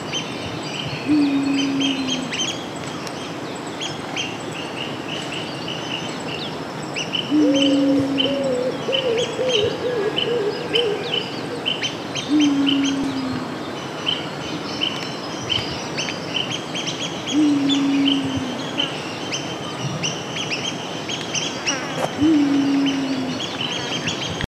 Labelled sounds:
Pink-headed Imperial Pigeon (Ducula rosacea)